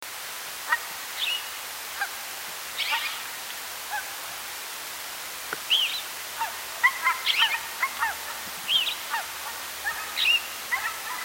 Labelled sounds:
Purple Finch (Haemorhous purpureus)
- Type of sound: song
- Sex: female
- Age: adult
- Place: William Finley NWR, Cabell Marsh Overlook, Benton County, Oregon, United States
- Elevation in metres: 90
- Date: 2019-02-17 13:31